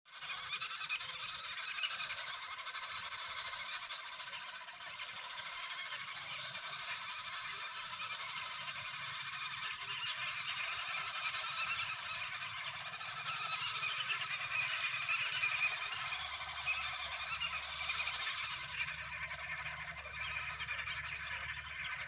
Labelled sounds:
Green Wood Hoopoe (Phoeniculus purpureus)
- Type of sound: call
- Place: Mandegee farm, oloitoktok, Kenya
- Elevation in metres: 1500
- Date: 2020-08-12 9:06